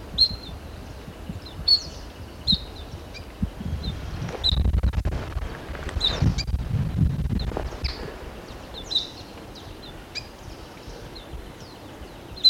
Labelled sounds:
Orange-banded Flycatcher (Nephelomyias lintoni)
- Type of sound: dawn song